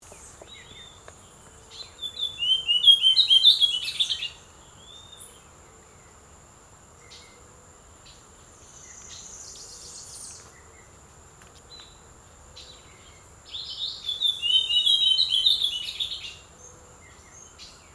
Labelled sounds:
Blue-black Grosbeak (Cyanoloxia cyanoides)
- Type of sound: song
- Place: Colibri Trail, Rio Ayampe Reserve, Manabí Province, Ecuador
- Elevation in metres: 30
- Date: 2022-02-24 09:00
- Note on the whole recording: about 15m away in tropical forest